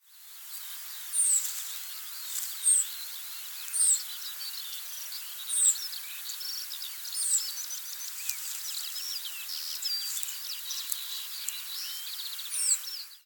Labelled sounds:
Yellowhammer (Emberiza citrinella)
- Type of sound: call
- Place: Gmina Latowicz (near Latowicz), Powiat miński, Mazowieckie, Poland
- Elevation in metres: 130
- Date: 2015-05-15 09:30